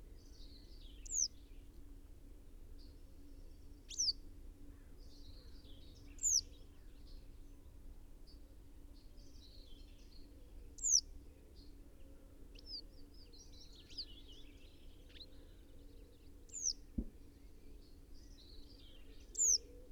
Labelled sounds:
Western Yellow Wagtail (Motacilla flava)